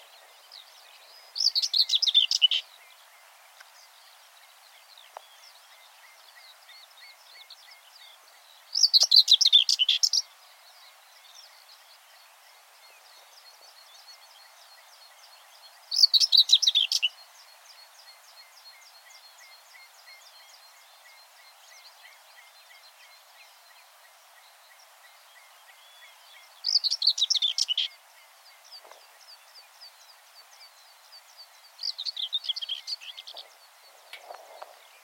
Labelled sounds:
Common Whitethroat (Curruca communis)
- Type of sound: song
- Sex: male
- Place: Haeska, Matsalu National Park, Estonia
- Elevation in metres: 10
- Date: 2016-06-27 10:14